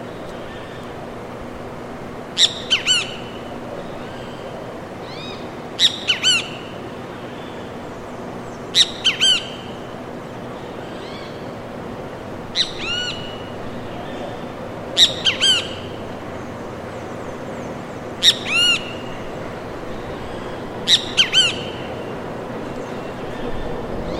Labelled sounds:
Great Kiskadee (Pitangus sulphuratus)
- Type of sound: call